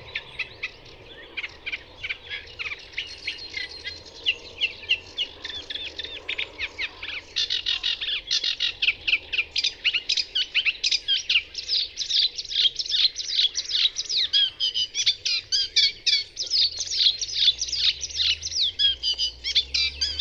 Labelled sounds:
Eurasian Reed Warbler (Acrocephalus scirpaceus)
- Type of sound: song